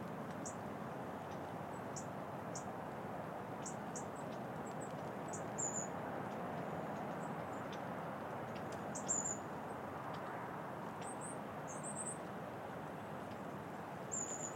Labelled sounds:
Long-tailed Tit (Aegithalos caudatus)
- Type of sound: call